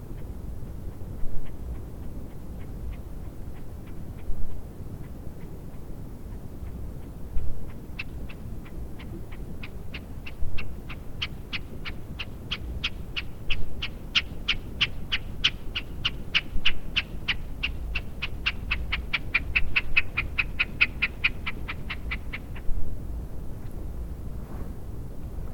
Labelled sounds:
Fuegian Snipe (Gallinago stricklandii)
- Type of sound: nocturnal flight call